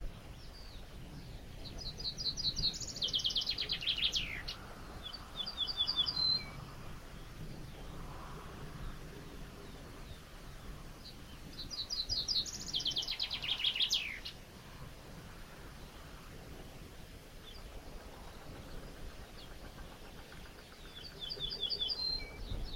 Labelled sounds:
Ortolan Bunting (Emberiza hortulana)
- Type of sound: song
- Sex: male
- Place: Schweinfurt (near Sulzheim), Unterfranken, Bayern, Germany
- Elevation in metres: 220
- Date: 2016-05-12 08:30
- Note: 1 of 7 singing males, "South German"/"Franconian" dialect